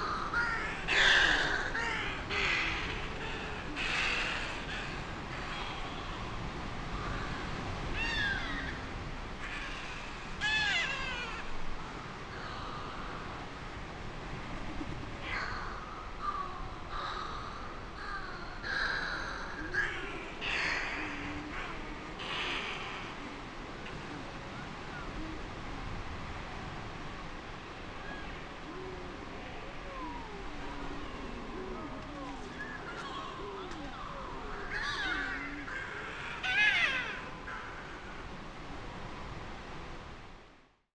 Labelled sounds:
Balearic Shearwater (Puffinus mauretanicus)